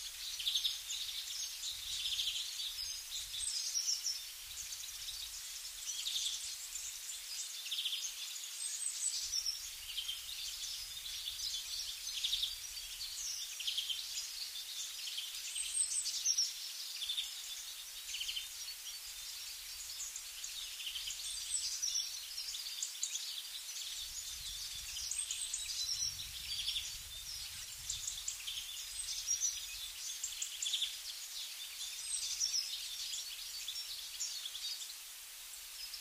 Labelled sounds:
European Greenfinch (Chloris chloris)
- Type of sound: call